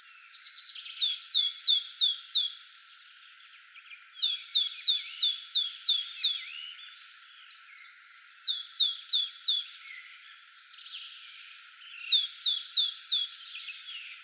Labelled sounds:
Great Tit (Parus major)